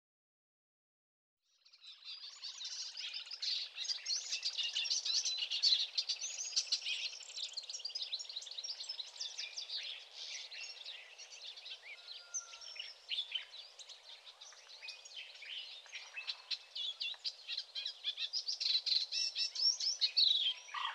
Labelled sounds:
Western Olivaceous Warbler (Iduna opaca)
- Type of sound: song
- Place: Oued Massa, Morocco
- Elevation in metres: 20
- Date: 1993-05-05 08:30